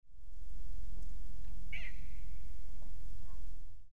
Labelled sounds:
Little Bittern (Ixobrychus minutus)
- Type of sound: call, nocturnal flight call
- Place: Akcja Siemianowka Bird Ringing Station (near Siemianowka), Podlaskie Voivodeship, Poland
- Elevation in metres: 150
- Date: 2021-09-13 21:30